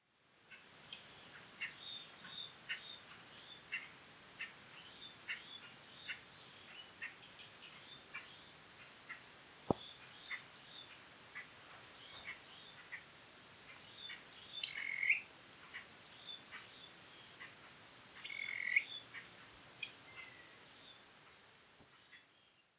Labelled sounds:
Hainan Blue Flycatcher (Cyornis hainanus)
- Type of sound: call
- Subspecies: hainanus
- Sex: male
- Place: Nong Pen (track north), Vientiane Prefecture, Laos
- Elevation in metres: 180
- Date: 2023-11-16 08:00